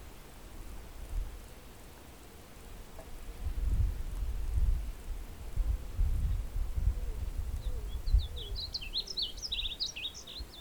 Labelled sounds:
Warbling Vireo (Vireo gilvus)
- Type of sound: song